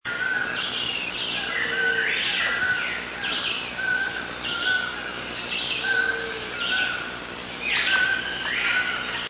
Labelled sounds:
Laughing Falcon (Herpetotheres cachinnans)
- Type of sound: song
- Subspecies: cachinnans
- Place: Engenho Cachoeira Linda, Barreiros, Pernambuco, Brazil
- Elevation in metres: 80
- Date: 2006-01-29 06:50